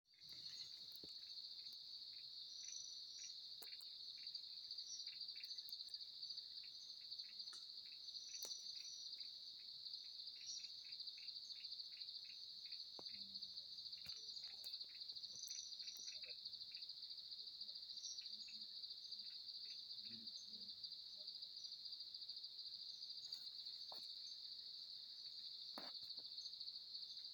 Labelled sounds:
Placid Greenbul (Phyllastrephus placidus)
- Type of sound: call
- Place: Amani nature reserve, East Usambara, Tanga, Tanzania
- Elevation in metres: 900
- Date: 2021-04-02